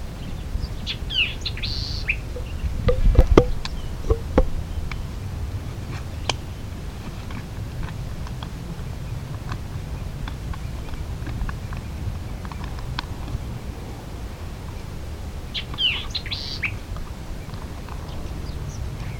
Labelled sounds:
White-eyed Vireo (Vireo griseus)
- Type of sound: song